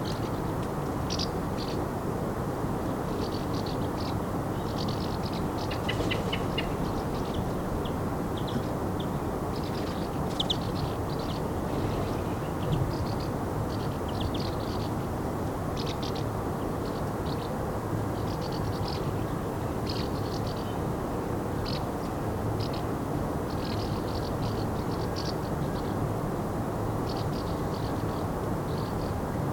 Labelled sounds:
Common House Martin (Delichon urbicum)